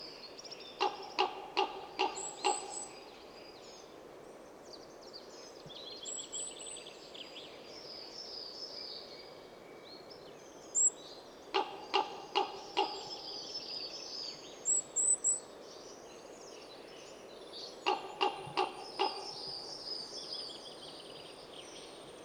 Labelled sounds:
Northern Raven (Corvus corax)
- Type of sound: call, song
- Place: Bellefontaine, Jura, Bourgogne-Franche-Comté, France
- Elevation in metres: 1300
- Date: 2021-04-19 06:30